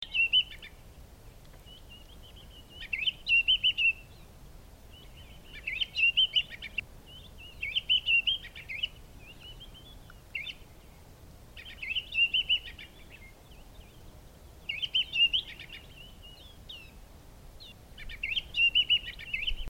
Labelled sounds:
White-browed Scrub Robin (Cercotrichas leucophrys)
- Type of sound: song
- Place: Graaff-Reinet, Western District, Eastern Cape, South Africa
- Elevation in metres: 850
- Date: 2015-08-08 08:00